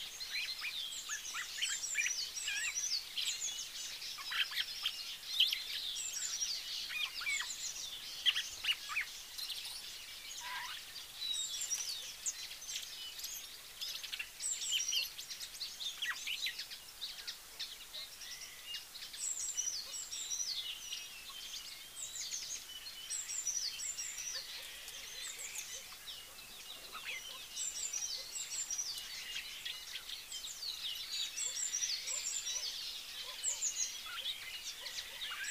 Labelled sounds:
Common Linnet (Linaria cannabina)